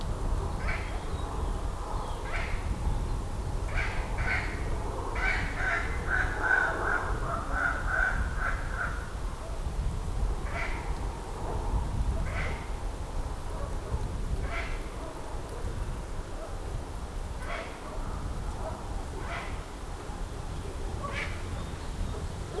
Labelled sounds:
Ural Owl (Strix uralensis)
- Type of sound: alarm call
- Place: Trešková, Mokrá Lúka, Revúca District, Banská Bystrica Region, Slovakia
- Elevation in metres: 460
- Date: 2015-06-04 19:30
- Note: no filtering, old mixed forest, cat from long accoustic monitoring